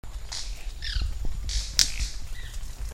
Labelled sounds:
White-bearded Manakin (Manacus manacus)
- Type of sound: various sounds
- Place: Afobakeweg, Suriname
- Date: 2005-01-20